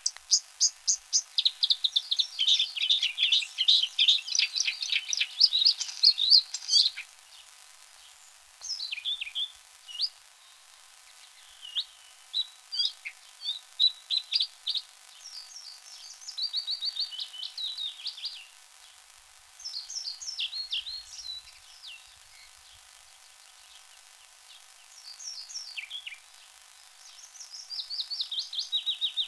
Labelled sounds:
Bluethroat (Luscinia svecica)
- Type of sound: song